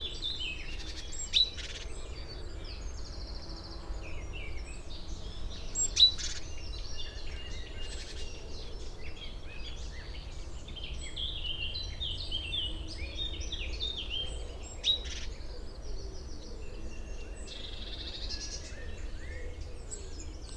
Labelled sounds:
Great Tit (Parus major)
- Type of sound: call
- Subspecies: newtoni
- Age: adult
- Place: Ryedale District (near West Lutton), North Yorkshire, England, United Kingdom
- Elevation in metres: 100
- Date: 2023-05-16 06:34